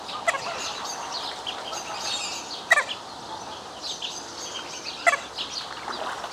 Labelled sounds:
Red-knobbed Coot (Fulica cristata)
- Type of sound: call
- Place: doñana visitable, sevilla, andalucía, Spain
- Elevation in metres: 0
- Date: 2018-05-27 06:30